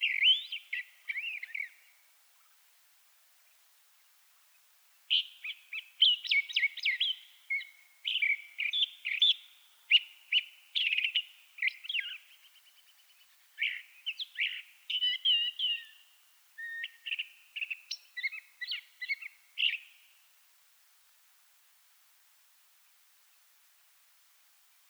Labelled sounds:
Crissal Thrasher (Toxostoma crissale)
- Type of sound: song